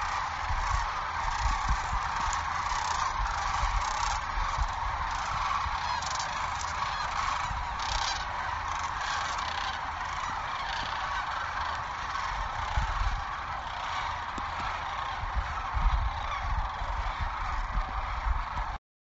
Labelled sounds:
Sandhill Crane (Antigone canadensis)
- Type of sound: call